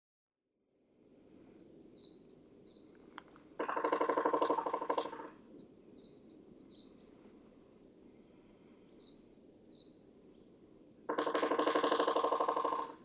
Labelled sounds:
Eurasian Three-toed Woodpecker (Picoides tridactylus)
- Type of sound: drumming
- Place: Stange, Hedmark, Norway
- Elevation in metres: 150
- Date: 2018-03-16 12:41
- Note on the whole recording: A resemblance between a treecreeper and a threetoed woodpecker, and a shift in strenght of drumming when a dog is barking